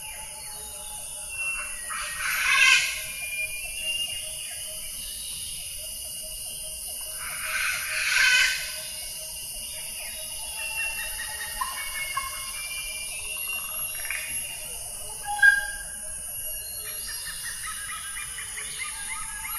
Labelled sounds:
Malayan Black Magpie (Platysmurus leucopterus)